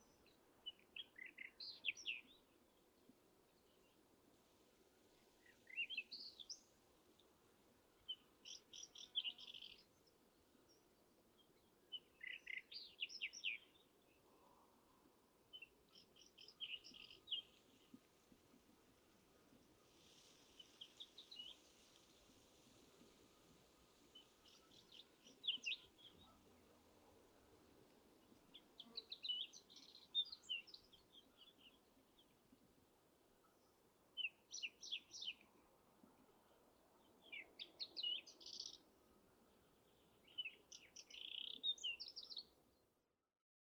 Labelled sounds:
Whinchat (Saxicola rubetra)
- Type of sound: song